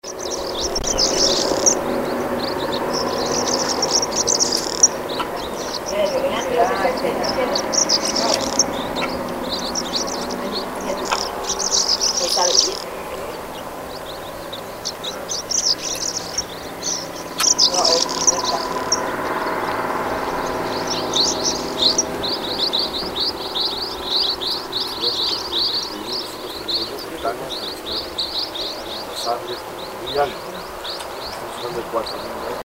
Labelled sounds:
Black-capped Swallow (Atticora pileata)
- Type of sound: call, song
- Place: Finca Las Nubes, overlook 2, Guatemala
- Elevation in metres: 1500
- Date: 2013-03-07 09:30
- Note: Several birds in flight with Violet-green Swallows over the coffee plantations